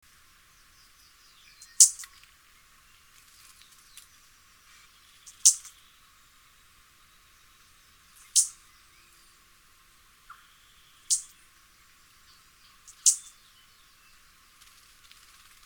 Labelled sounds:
Stitchbird (Notiomystis cincta)
- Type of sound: call
- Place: Tiritiri Matangi Island, New Zealand
- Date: 2005-01-06